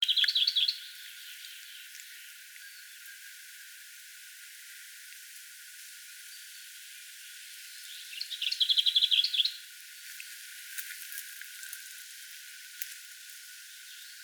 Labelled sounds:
Lesser Whitethroat (Curruca curruca)
- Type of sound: song
- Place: Cheboksary, gorod Cheboksary, Республика Чувашская - Чувашия, Russian Federation
- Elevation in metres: 190
- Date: 2016-05-14 08:00